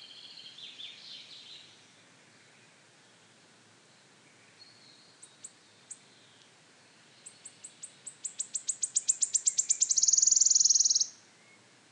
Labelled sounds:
Wood Warbler (Phylloscopus sibilatrix)
- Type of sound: song